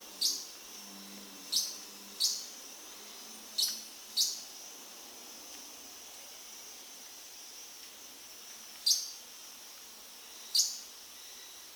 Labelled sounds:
Yellow-lored Tody-Flycatcher (Todirostrum poliocephalum)
- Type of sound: song
- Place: Timbó, Timbó, Santa Catarina, Brazil
- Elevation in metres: 90
- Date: 2013-04-13 15:07